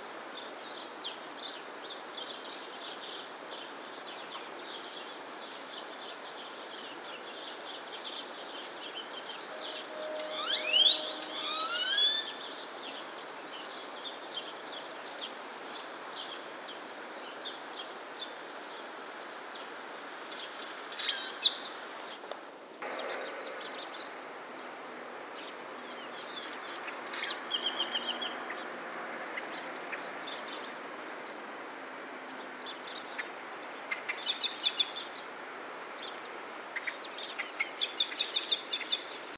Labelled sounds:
Great-tailed Grackle (Quiscalus mexicanus)
- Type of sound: song